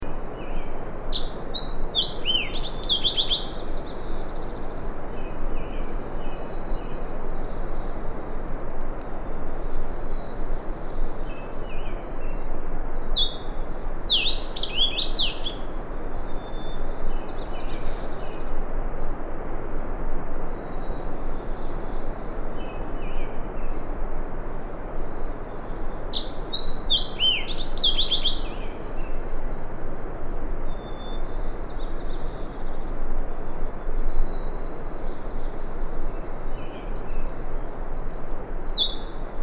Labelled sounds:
Sooty Fox Sparrow (Passerella unalaschcensis)
- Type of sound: song
- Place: Tofino/Ucluelet Airport, Vancouver Island, British Columbia, Canada
- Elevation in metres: 30
- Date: 2014-05-01 07:50
- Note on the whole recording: Singing on territory at edge of Western Hemlock forest. Distant surf in the background